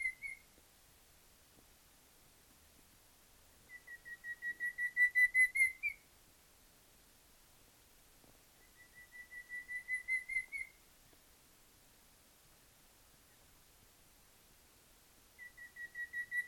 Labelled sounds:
Speckle-breasted Antpitta (Cryptopezus nattereri)
- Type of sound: song